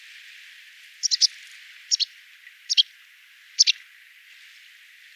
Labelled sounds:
White Wagtail (Motacilla alba)
- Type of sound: alarm call, flight call
- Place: Trappola near Principina a Mare, Grosseto, Tuscany, Italy
- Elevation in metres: 0
- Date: 2016-01-24 15:00